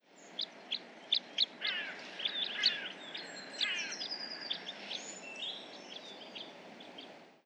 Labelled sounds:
Red Crossbill (Loxia curvirostra)
- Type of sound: flight call
- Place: Baggböle, Umeå, Västerbottens län, Sweden
- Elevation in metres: 10
- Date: 2022-01-24 09:00